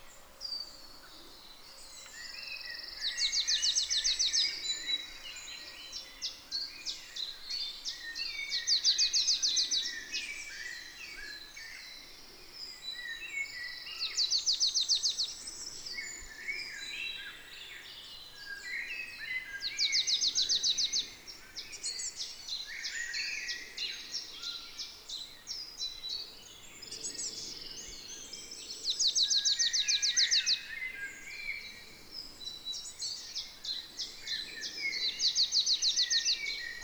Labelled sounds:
Marsh Tit (Poecile palustris)
- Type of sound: song